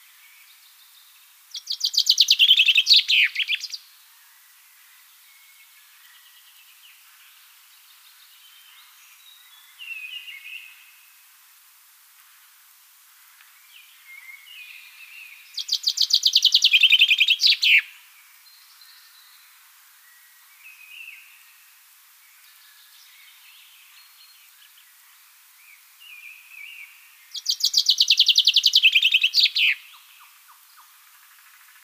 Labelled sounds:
Common Chaffinch (Fringilla coelebs)
- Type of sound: song
- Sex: male
- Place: Béruges, Vienne, Nouvelle-Aquitaine, France
- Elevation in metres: 140
- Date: 2020-03-13 09:55